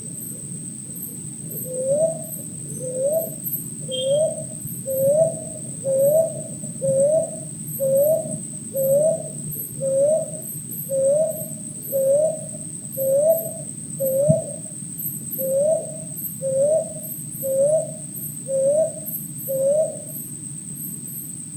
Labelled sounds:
Brown Hawk-Owl (Ninox scutulata)
- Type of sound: call
- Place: IIT Madras, Chennai, Tamil Nadu, India
- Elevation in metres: 10
- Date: 2019-04-05 23:54